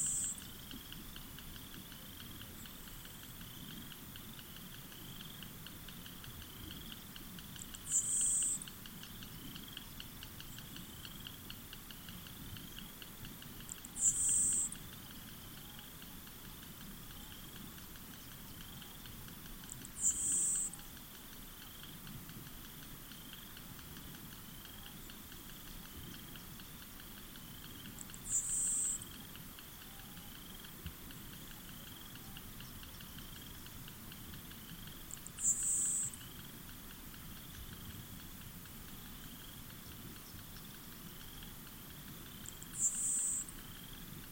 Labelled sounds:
Yellow Rail (Coturnicops noveboracensis)
- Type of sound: clicking